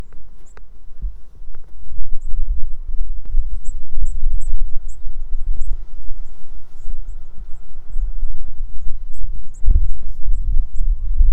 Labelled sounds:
Black-and-white Warbler (Mniotilta varia)
- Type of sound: flight call
- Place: Westport, Bristol, Massachusetts, United States
- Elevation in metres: 0
- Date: 2013-08-13 06:00
- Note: AHY bird migrating from Gooseberry Island to mainland. Recorded with an iPhone and a Tascam iM2 mounted on a parabola